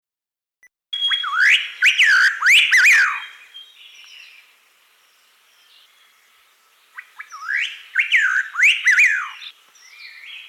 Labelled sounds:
Striated Laughingthrush (Grammatoptila striata)
- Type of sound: song
- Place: Naini Tal, India